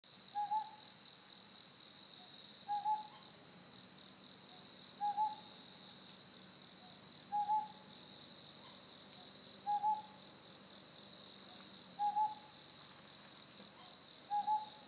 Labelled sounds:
Ryukyu Scops Owl (Otus elegans)
- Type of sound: song
- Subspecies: elegans
- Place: Ada, Okinawa, Okinawa Prefecture, Japan
- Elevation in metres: 0
- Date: 2018-06-18 21:30